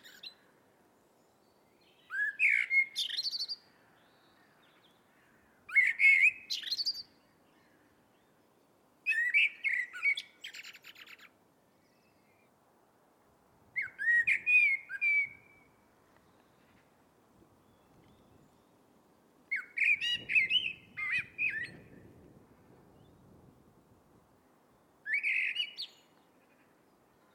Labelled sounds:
Common Blackbird (Turdus merula)
- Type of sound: song